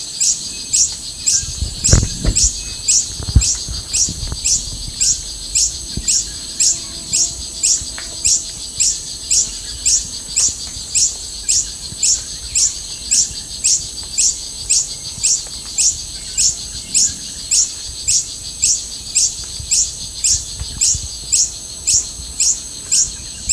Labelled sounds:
Long-billed Hermit (Phaethornis longirostris)
- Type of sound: song